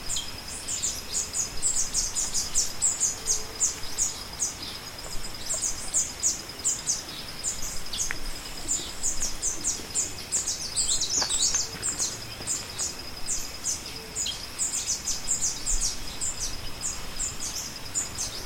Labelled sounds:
Chestnut-capped Warbler (Basileuterus delattrii)
- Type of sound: song